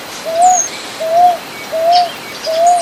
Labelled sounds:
Picui Ground Dove (Columbina picui)
- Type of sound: song
- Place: Sítio Pau Preto, Potengi-CE, Ceará, Brazil
- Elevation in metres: 550
- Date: 2019-01-05 12:43